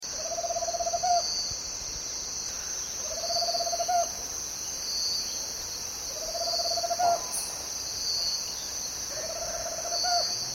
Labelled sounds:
Tropical Screech Owl (Megascops choliba)
- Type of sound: call
- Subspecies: luctisonus
- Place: El Valle de Anton, Cocle, Panama
- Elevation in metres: 500
- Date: 2009-08-01 20:00
- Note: Intervals cut- the local birds seem very demanding in terms of responding to only local sounds, suggesting that further subspecific division may be in order